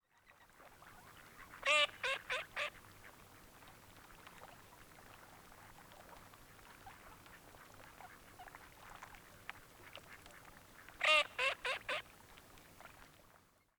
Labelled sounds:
Eurasian Teal (Anas crecca)
- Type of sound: call
- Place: Gmina Krzywiń (near Krzywiń), Powiat kościański, Wielkopolskie, Poland
- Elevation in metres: 70
- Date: 2021-08-12 00:35